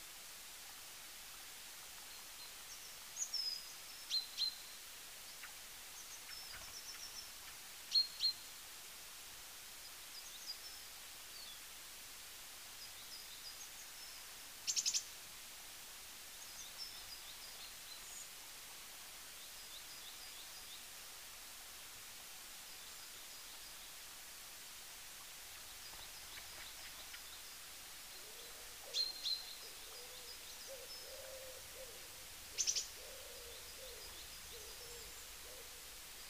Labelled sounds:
Great Tit (Parus major)
- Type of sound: call